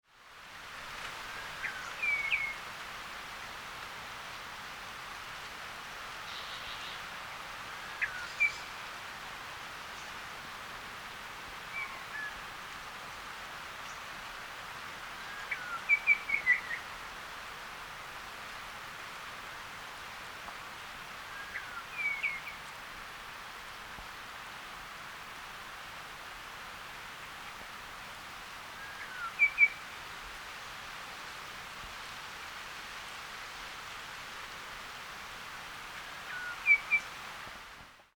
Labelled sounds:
Miombo Rock Thrush (Monticola angolensis)
- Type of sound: song
- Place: Samala Camp, Manu Gate North Luangwa NP, Northern Province, Zambia
- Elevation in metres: 1200
- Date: 2021-07-16
- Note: female/juvenile plumage